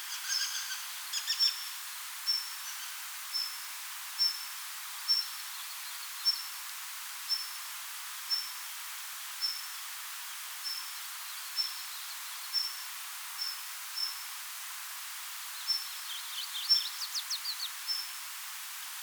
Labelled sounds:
Daurian Redstart (Phoenicurus auroreus)
- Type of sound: call